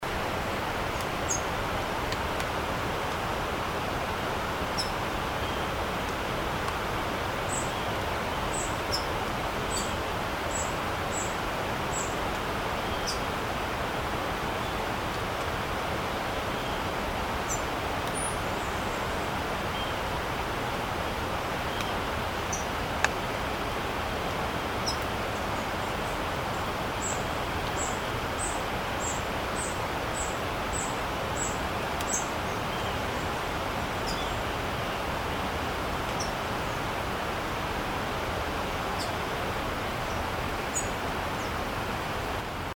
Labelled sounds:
Blue-capped Tanager (Sporathraupis cyanocephala)
- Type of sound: song
- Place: Reserva Natural Mesenia - Paramillo, Colombia
- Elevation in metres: 2300
- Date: 2012-02-12 09:12